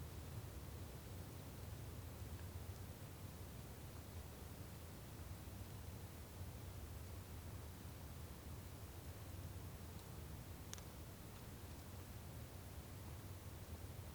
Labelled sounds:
Tawny Owl (Strix aluco)